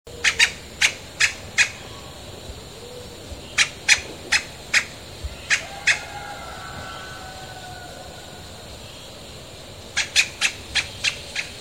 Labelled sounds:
Russet-backed Oropendola (Psarocolius angustifrons)
- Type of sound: flight call
- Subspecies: alfredi
- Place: Rurrenabaque, Beni, Bolivia
- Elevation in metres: 200
- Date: 1996-10-04 18:12